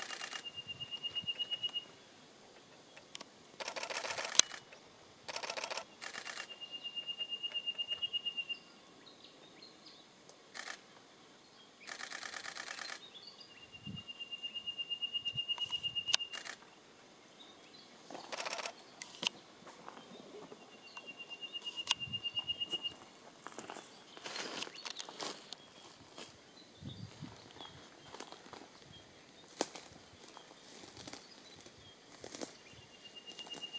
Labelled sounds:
Chestnut Quail-thrush (Cinclosoma castanotum)
- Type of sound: song